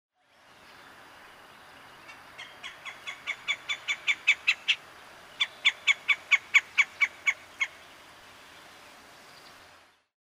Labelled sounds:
Golden-fronted Woodpecker (Melanerpes aurifrons)
- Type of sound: call
- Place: Santa Ana National Wildlife Refuge, Texas, United States
- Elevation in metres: 30
- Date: 2015-05-11 12:25